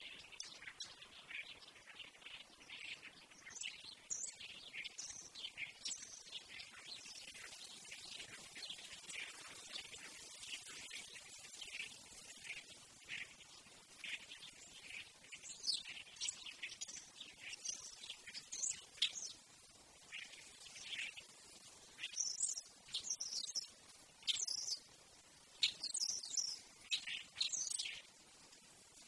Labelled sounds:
Common Starling (Sturnus vulgaris)
- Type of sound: call, song
- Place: Poitiers, Vienne, Nouvelle-Aquitaine, France
- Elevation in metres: 110
- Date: 2020-11-26 16:00
- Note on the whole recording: Several starlings perched on electric wires along the street